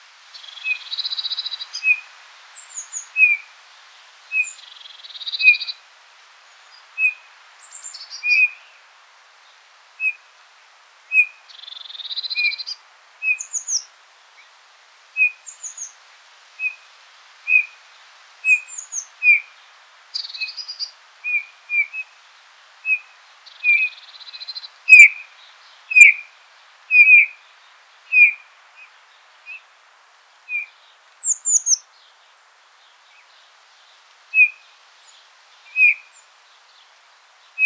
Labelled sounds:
Eurasian Bullfinch (Pyrrhula pyrrhula)
- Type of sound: call, duet
- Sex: female, male
- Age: adult
- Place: Hagenheim (near Hofstetten), Landsberg am Lech, Oberbayern, Bayern, Germany
- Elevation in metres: 700
- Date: 2022-02-10 08:02
- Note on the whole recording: a pair at the end of the village, calling together. It sounds like a duet - sometimes they call nearly synchrone, good to see in the sonagram. Weather mild and lightful but windy with gusts of wind